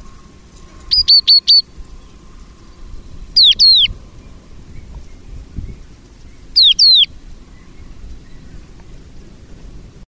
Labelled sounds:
Sykes's Lark (Galerida deva)
- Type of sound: song